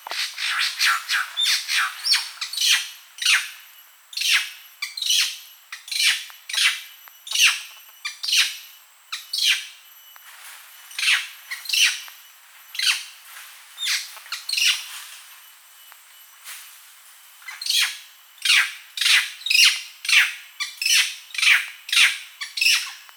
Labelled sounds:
Greater Racket-tailed Drongo (Dicrurus paradiseus)
- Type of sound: call
- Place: Riau Archipelago (coordinates not specific), Indonesia
- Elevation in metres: 5
- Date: 2019-10-08 14:46
- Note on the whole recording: Mimicking Long-tailed Macaque? Calls from 34 seconds onwards are actual Long-tailed Macaques